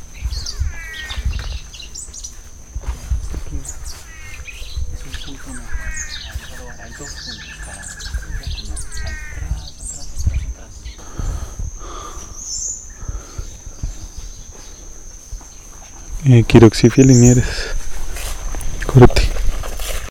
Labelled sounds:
Long-tailed Manakin (Chiroxiphia linearis)
- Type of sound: song